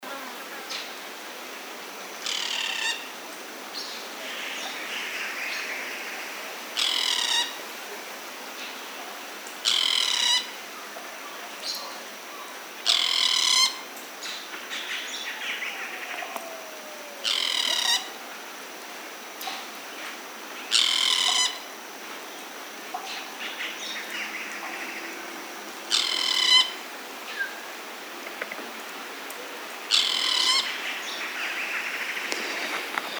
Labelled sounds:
Boat-billed Flycatcher (Megarynchus pitangua)
- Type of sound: song
- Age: adult
- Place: La Paz, Departamento de La Paz, Honduras
- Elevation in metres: 750
- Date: 2020-05-01 06:30
- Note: Grabado con Olympus LS P4 sin micrófono externo. se normalizo el canto a -3dB. el lugar es un bosque seco